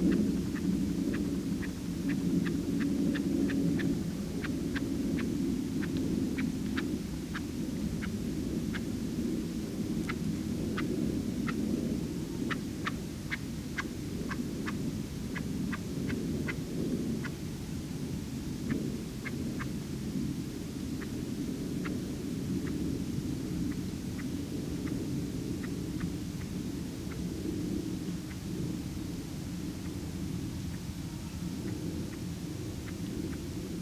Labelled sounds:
European Nightjar (Caprimulgus europaeus)
- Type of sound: call